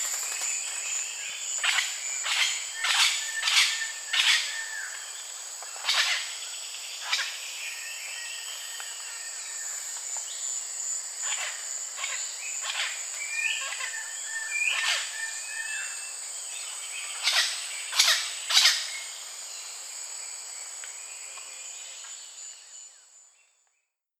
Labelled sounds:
Chestnut Woodpecker (Celeus elegans)
- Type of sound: call
- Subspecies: citreopygius
- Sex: female, male
- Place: Sani Lodge, Sucumbíos, Ecuador
- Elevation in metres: 240
- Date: 2019-05-25 09:30